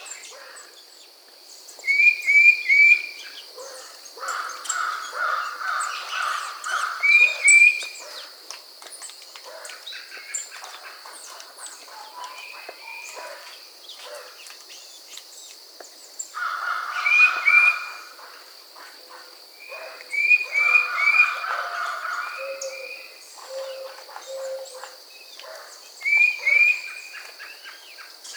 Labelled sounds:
Tufted Titmouse (Baeolophus bicolor)
- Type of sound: song
- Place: Fort Drum Marsh, Indian River County, Florida, United States
- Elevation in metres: 20
- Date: 2022-03-05 08:23